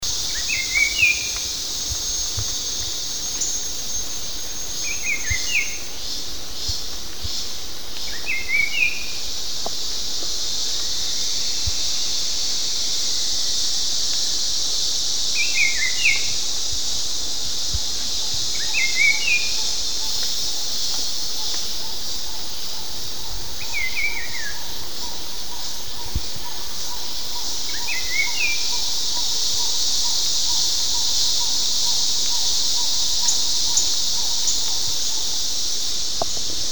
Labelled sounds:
Slate-colored Grosbeak (Saltator grossus)
- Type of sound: call, song
- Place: Esmeraldas: Cerro Mutile, San Mateo 90 m, Ecuador
- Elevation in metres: 90
- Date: 2019-04-12 12:48